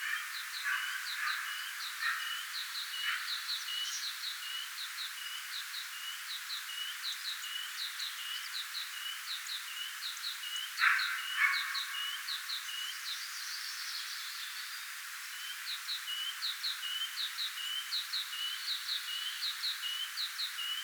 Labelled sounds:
Great Tit (Parus major)
- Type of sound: song
- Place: Rechka Mishiha village at Baikal Ringing Station, Tankhoy, Irkutsk, Russian Federation
- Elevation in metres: 461
- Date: 2018-05-26 06:01